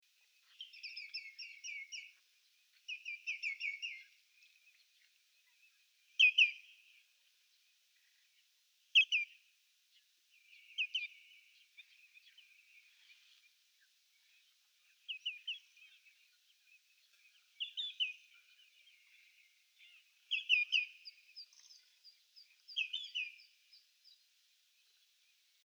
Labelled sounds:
Common Greenshank (Tringa nebularia)
- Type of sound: call
- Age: adult
- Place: Chong Ming Dong Tan NR, China
- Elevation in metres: 0
- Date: 2023-04-06 12:24
- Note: “干叫叫”